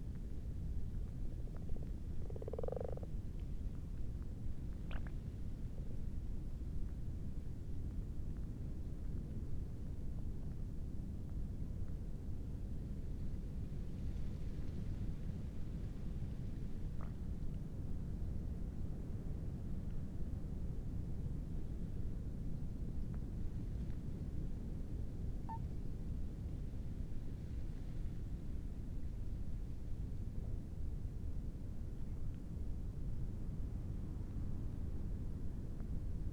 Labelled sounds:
Common Frog (Rana temporaria)
- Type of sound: advertisement call